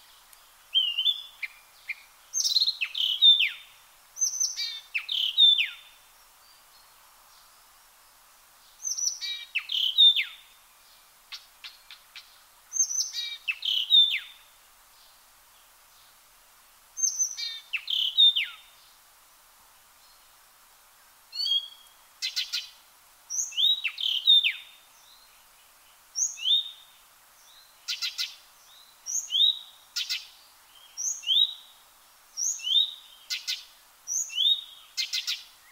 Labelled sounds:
Blyth's Reed Warbler (Acrocephalus dumetorum)